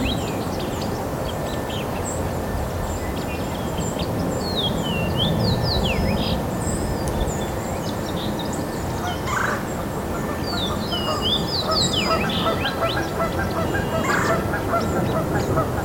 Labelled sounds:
Red Fox Sparrow (Passerella iliaca)
- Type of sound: call